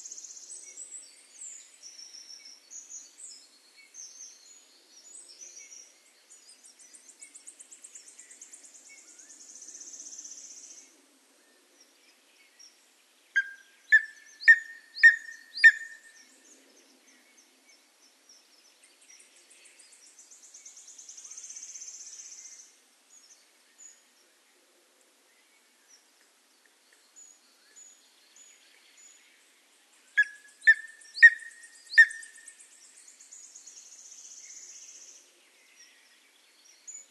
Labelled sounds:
Greater Spotted Eagle (Clanga clanga)
- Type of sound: call